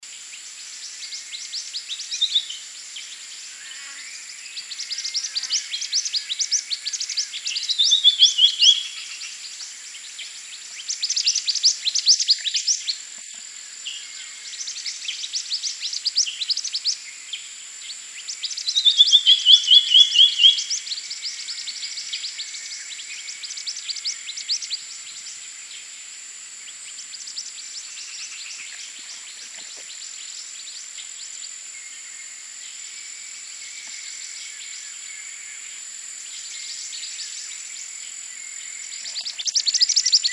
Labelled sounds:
Scarlet Minivet (Pericrocotus speciosus)
- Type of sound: song
- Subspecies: minythomelas
- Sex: male
- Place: Teupah Selatan, Kabupaten Simeulue, Aceh, Indonesia
- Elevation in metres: 60
- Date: 2019-09-01 09:45